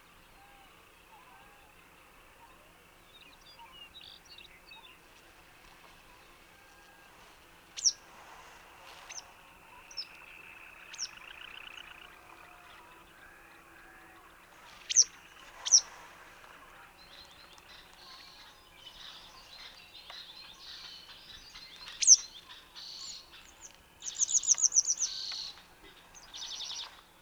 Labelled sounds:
Eastern Yellow Wagtail (Motacilla tschutschensis)